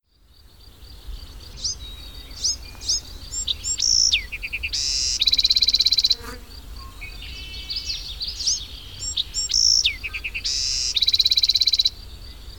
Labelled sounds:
Bewick's Wren (Thryomanes bewickii)
- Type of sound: song
- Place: Kern River Preserve, Weldon, CA, United States
- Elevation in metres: 804
- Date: 1996-04-28